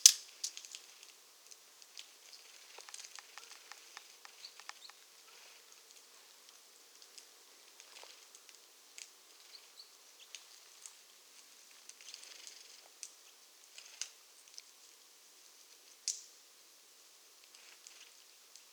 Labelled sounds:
Red Crossbill (Loxia curvirostra)